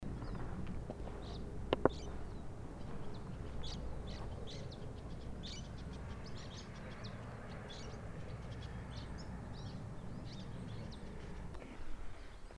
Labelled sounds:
Mountain Parakeet (Psilopsiagon aurifrons)
- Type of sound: call
- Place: Azul Pampa, Jujuy, Argentina
- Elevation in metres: 3500
- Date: 2012-02-12
- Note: Far, in flight. Two birds